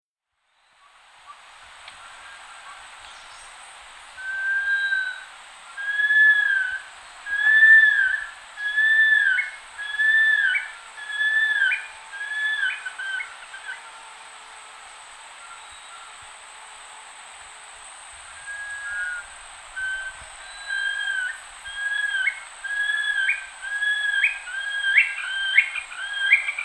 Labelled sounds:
Long-billed Woodcreeper (Nasica longirostris)
- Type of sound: song
- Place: Peruvian side of R’o Javar’ near Reserva Natural Palmar’, Loreto, Peru
- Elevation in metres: 50
- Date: 2010-08-11 16:30